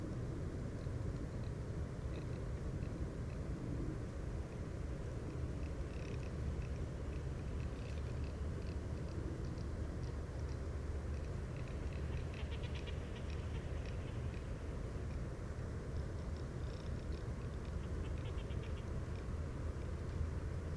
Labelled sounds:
Garganey (Spatula querquedula)
- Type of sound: nocturnal flight call
- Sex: female, male
- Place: Saint-Junien, Haute-Vienne, Nouvelle-Aquitaine, France
- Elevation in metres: 220
- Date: 2024-03-17 21:19
- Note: Maybe Spatula querquedula ? Thank you for your help